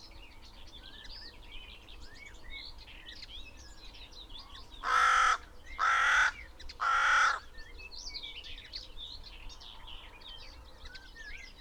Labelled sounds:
Carrion Crow (Corvus corone)
- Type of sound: call